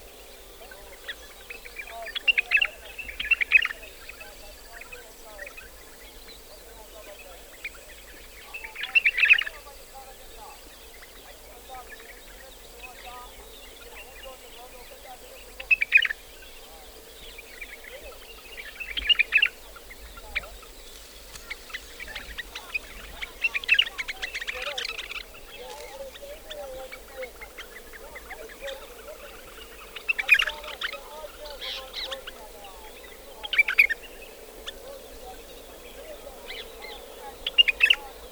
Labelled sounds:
White-eared Bulbul (Pycnonotus leucotis)